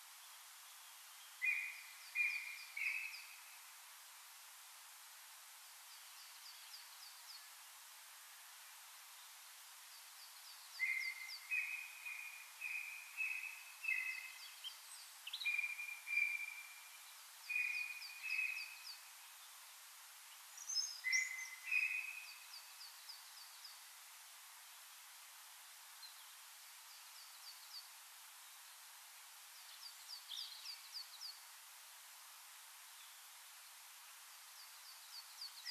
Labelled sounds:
Lesser Spotted Eagle (Clanga pomarina)
- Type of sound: call